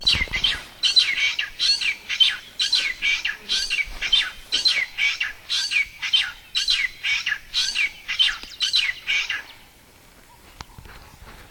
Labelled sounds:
Hartlaub's Spurfowl (Pternistis hartlaubi)
- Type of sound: call
- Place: Hobatere, Namibia
- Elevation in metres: 1200
- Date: 2011-03-21 09:25